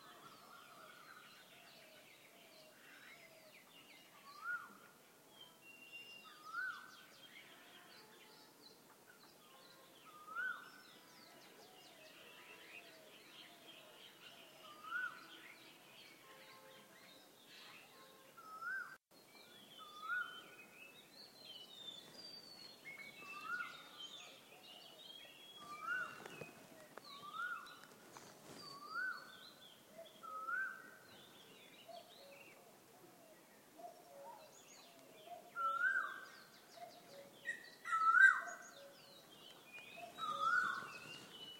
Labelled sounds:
Asian Koel (Eudynamys scolopaceus)
- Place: Neopane, Nepal
- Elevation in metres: 1400
- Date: 2010-04-16